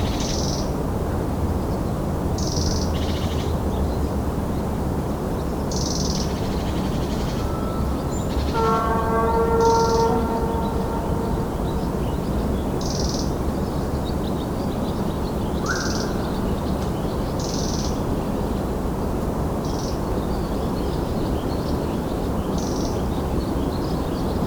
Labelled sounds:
Red-breasted Flycatcher (Ficedula parva)
- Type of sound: call